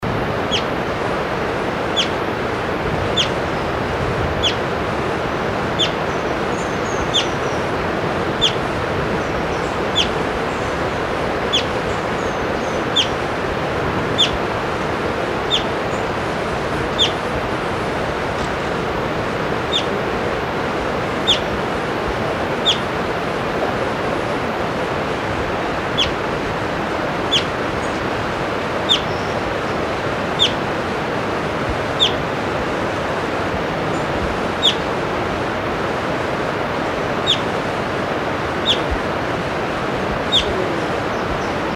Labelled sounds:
Violet-fronted Brilliant (Heliodoxa leadbeateri)
- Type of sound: song
- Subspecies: sagitta
- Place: Zamora-Chinchipe: Río Bombuscaro, Ecuador
- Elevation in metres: 1000
- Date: 2003-03-24 16:35